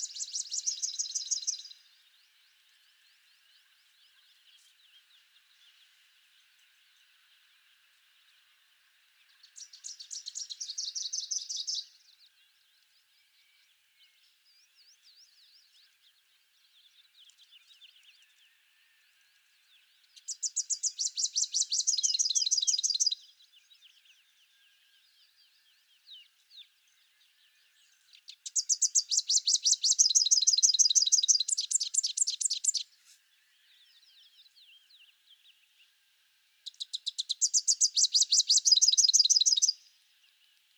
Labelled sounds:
Rufous-capped Warbler (Basileuterus rufifrons)
- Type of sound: song